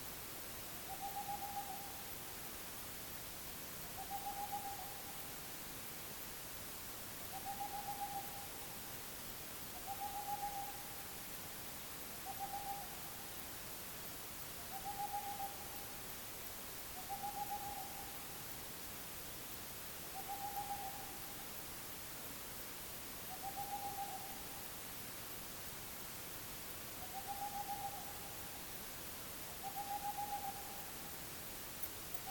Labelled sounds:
Boreal Owl (Aegolius funereus)
- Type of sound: song
- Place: Nanchez, Jura, Bourgogne-Franche-Comté, France
- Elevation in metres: 1000
- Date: 2021-03-26 23:00